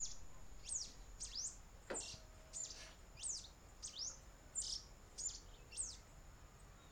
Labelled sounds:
Black-capped Warbling Finch (Microspingus melanoleucus)
- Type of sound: call
- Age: adult
- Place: Colón, Departamento Colón, Entre Ríos, Argentina
- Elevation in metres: 10
- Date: 2021-02-07 17:00